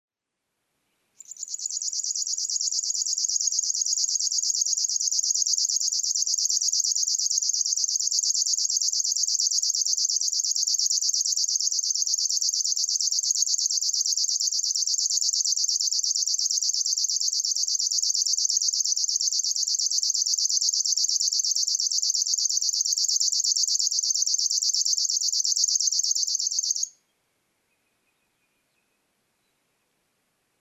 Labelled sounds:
River Warbler (Locustella fluviatilis)
- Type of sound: song
- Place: Hågadalen, Uppsala, Uppland, Sweden
- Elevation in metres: 50
- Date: 2012-06-03